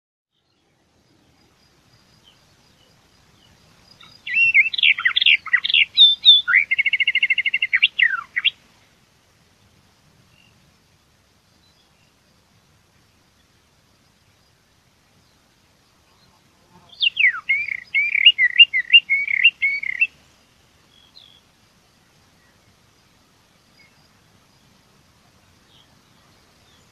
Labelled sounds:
Eastern Orphean Warbler (Curruca crassirostris)
- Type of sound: song
- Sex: male
- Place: Markov kamak, Strelcha, Pazardzhik Province, Bulgaria
- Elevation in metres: 650
- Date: 2016-05-16 14:31